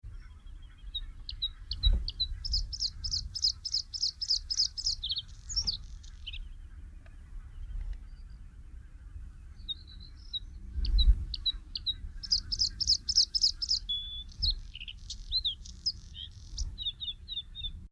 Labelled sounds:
Bluethroat (Luscinia svecica)
- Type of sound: Song
- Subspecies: cyanecula
- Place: Ezumazijl, Friesland, Netherlands
- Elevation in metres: 0
- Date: 2009-04-29 16:00